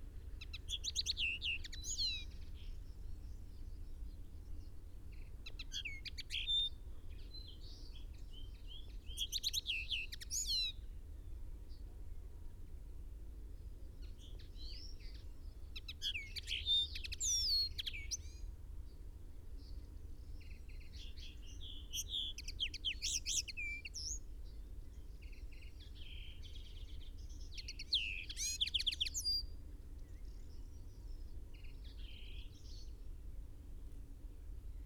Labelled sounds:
Common Linnet (Linaria cannabina)